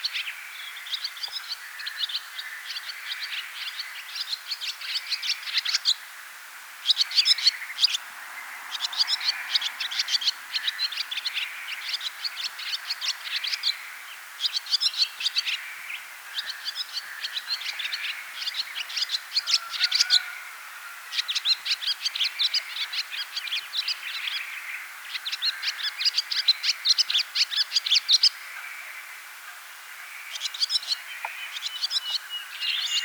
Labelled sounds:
Barn Swallow (Hirundo rustica)
- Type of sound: song